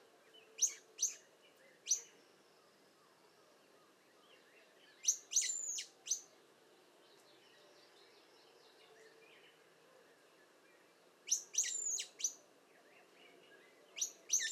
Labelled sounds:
Sulphur-bellied Flycatcher (Myiodynastes luteiventris)
- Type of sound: call